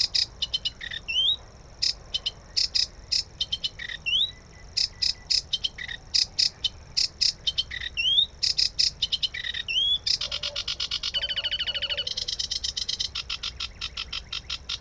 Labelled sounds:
Sedge Warbler (Acrocephalus schoenobaenus)
- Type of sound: song